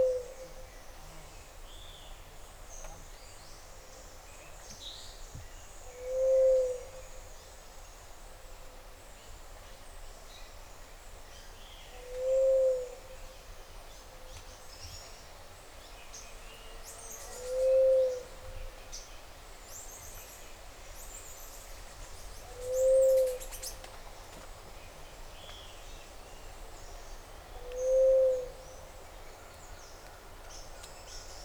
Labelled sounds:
Grey-fronted Dove (Leptotila rufaxilla)
- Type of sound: song